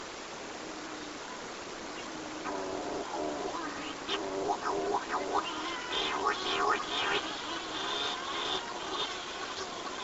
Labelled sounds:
Cory's Shearwater (Calonectris borealis)
- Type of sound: song
- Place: São Pedro (near Peniche), Leiria, Portugal
- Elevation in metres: 10
- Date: 2018-07-20 23:00
- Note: With Lucía Soliño